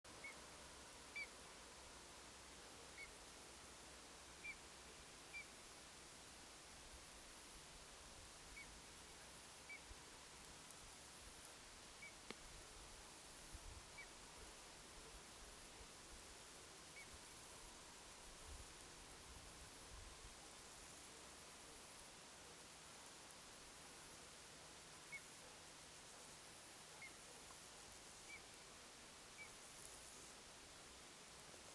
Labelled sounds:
Lesser Spotted Eagle (Clanga pomarina)
- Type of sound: call
- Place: Mäksa Parish, Tartu County, Estonia
- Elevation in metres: 40
- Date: 2014-09-09 10:00
- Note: Bird calling overhead, same as previous recording